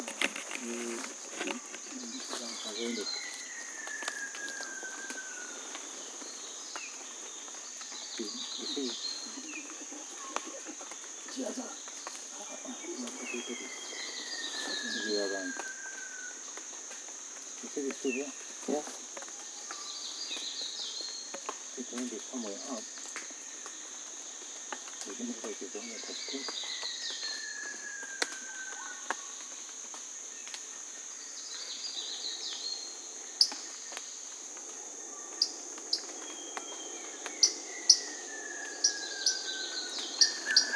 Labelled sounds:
Red-tailed Bristlebill (Bleda syndactylus)
- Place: Kibale, Kamwenge, Western Region, Uganda
- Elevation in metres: 1200
- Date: 2023-05-06 06:30